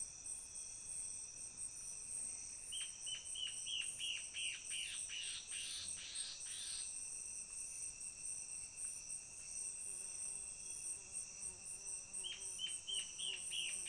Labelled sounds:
Peruvian Warbling Antbird (Hypocnemis peruviana)
- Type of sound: song